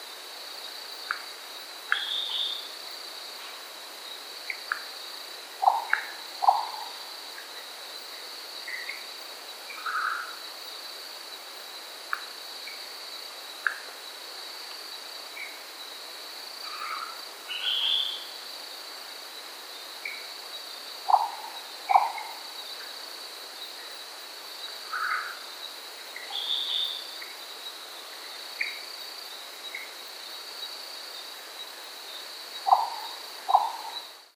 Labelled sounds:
Cinnabar Boobook (Ninox ios)
- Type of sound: song